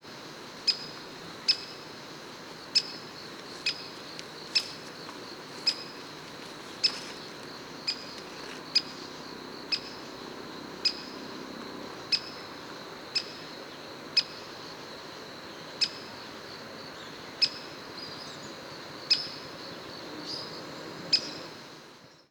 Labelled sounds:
Freckle-breasted Woodpecker (Dendrocopos analis)
- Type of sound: call
- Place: Phong Nha-Ke Bang National Park, Bo Trach District, Quang Binh province, Vietnam
- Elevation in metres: 260
- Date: 2013-01-13 16:37